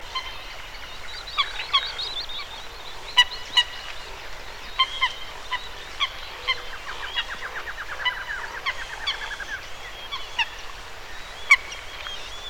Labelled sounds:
Common Gallinule (Gallinula galeata)
- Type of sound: call
- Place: Canoabo area, Carabobo 200 -, Venezuela
- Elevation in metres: 300
- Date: 1997-03-16 11:00